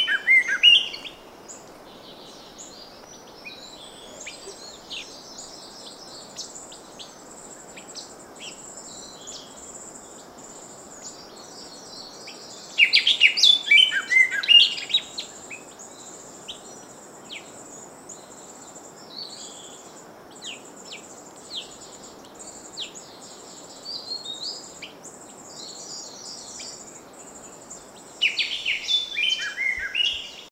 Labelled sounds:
Lesser Racket-tailed Drongo (Dicrurus remifer)
- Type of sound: song